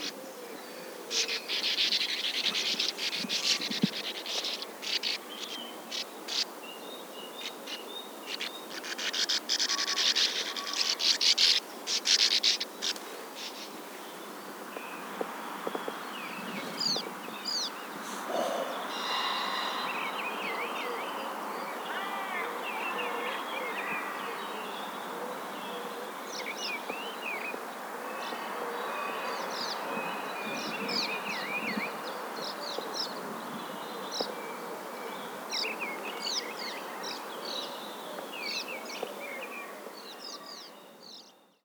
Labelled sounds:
Sand Martin (Riparia riparia)
- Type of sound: call